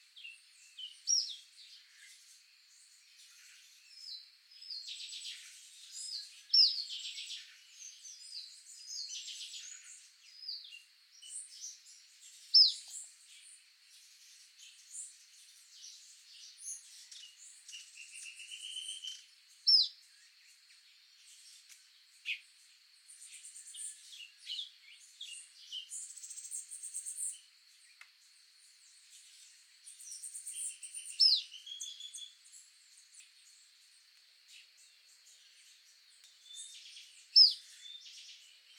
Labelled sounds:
Coopmans's Elaenia (Elaenia brachyptera)
- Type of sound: call
- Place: Pichincha: Mindo 1275 m, Ecuador
- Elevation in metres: 1300
- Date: 2023-07-19 09:00